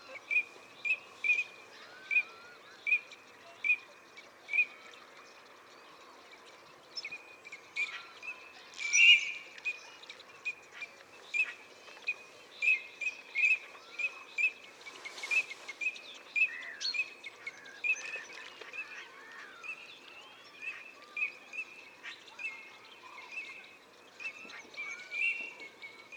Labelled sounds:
Eurasian Teal (Anas crecca)